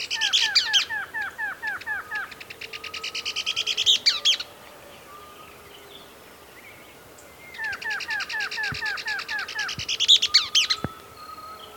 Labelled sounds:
Mouse-colored Tyrannulet (Phaeomyias murina)
- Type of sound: song
- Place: Estancia Garay Cué, San Alfredo, Concepción, Paraguay
- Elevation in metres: 160
- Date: 2014-09-16 06:00